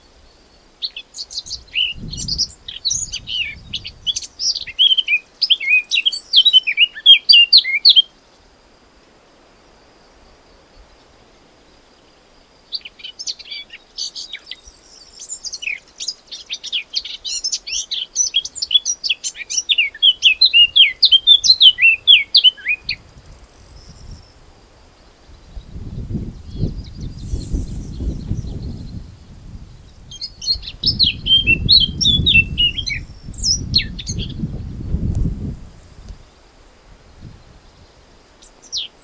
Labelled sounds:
Eurasian Blackcap (Sylvia atricapilla)
- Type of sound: song